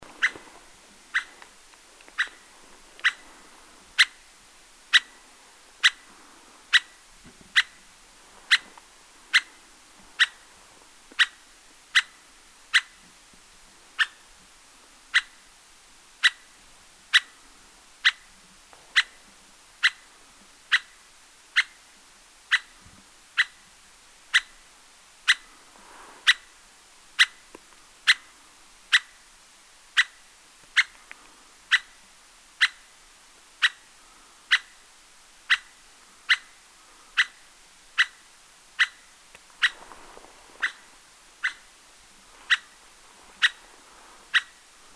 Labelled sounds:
Eurasian Three-toed Woodpecker (Picoides tridactylus)
- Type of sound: call
- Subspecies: tridactylus
- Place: Białowieża Forest 573 compartment, Poland
- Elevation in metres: 573
- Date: 2010-12-18 14:00
- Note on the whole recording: bird from top of the spruce